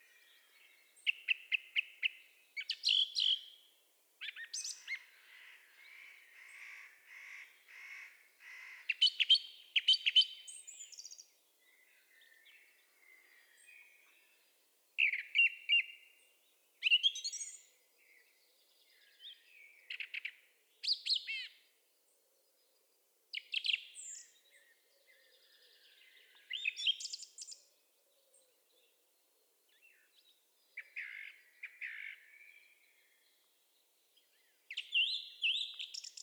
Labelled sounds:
Song Thrush (Turdus philomelos)
- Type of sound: song